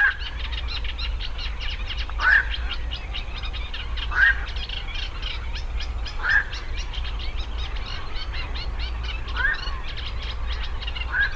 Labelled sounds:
Black-crowned Night Heron (Nycticorax nycticorax)
- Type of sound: flight call